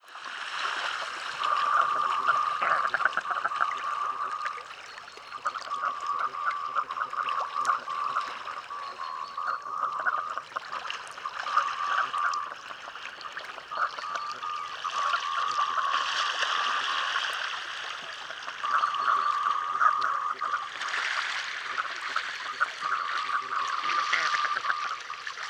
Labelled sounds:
Common Merganser (Mergus merganser)
- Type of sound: call, song
- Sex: female, male
- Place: Blistafjärden, Österhaninge, Södermanland, Sweden
- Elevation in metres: 0
- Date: 2020-04-04 07:09
- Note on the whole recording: Recorded: General observations: Next to the stony shore of a sea bay. Ten male Common Merganser courting a female Other distinguishable species: Recording equipment: Dodotronic Hi-sound Stereo AOL Parabolic Microphone, Zoom H5 Recorder